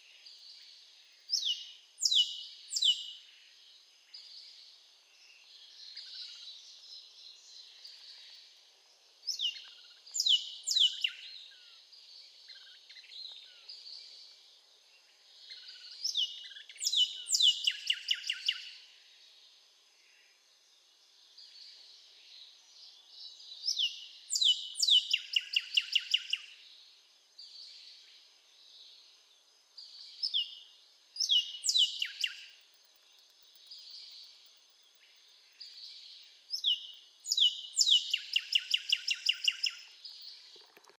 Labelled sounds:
Northern Cardinal (Cardinalis cardinalis)
- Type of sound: song